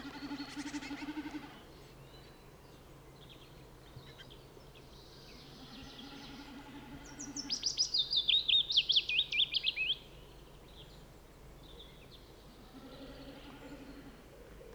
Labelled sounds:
Willow Warbler (Phylloscopus trochilus)
- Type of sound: song